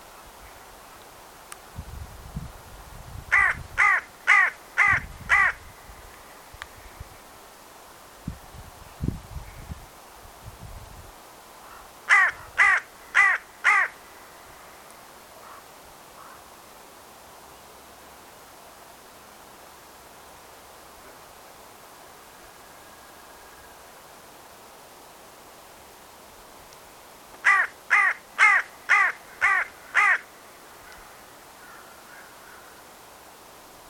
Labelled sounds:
Hooded Crow (Corvus cornix)
- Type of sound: call
- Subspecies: cornix
- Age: adult
- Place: Črna vas, Ljubljansko barje, Ljubljana, Slovenia
- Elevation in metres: 280
- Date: 2023-03-07 14:00